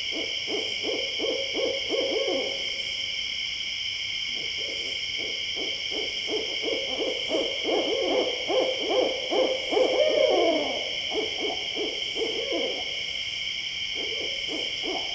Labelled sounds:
Barred Owl (Strix varia)